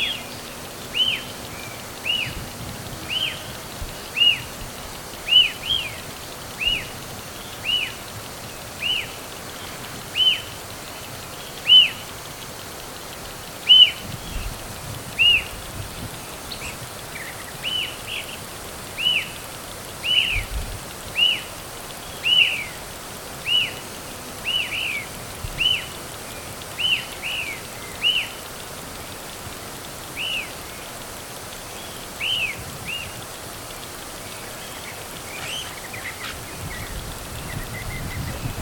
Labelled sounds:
White-crested Elaenia (Elaenia albiceps)